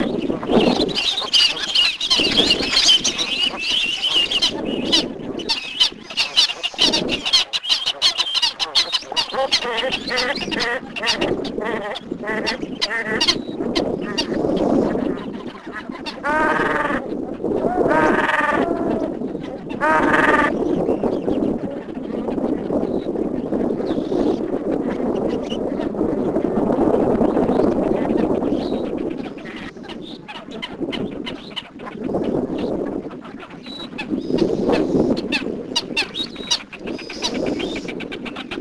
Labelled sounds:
Black-bellied Whistling Duck (Dendrocygna autumnalis)
- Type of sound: song
- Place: Llanos - Hato El Cedral, Venezuela
- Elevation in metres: 50